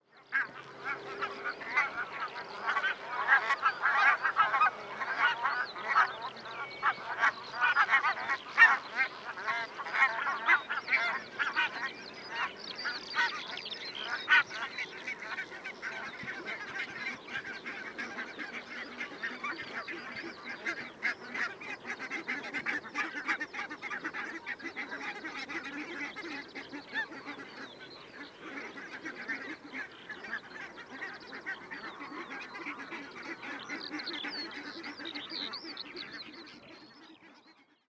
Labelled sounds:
Barnacle Goose (Branta leucopsis)
- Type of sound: call, flight call
- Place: Bro, Upplands-Bro Municipality, Stockholms län, Sweden
- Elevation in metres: 10
- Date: 2022-04-30 10:00